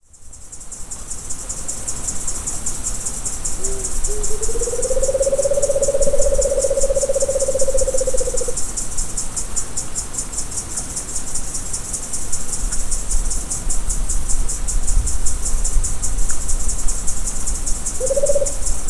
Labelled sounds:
Rufous-capped Motmot (Baryphthengus ruficapillus)
- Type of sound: call, song
- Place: PP. Teyú Cuaré, Argentina
- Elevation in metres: 220
- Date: 2017-03-18 15:00
- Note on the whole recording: Borde de selva, estrato bajo denso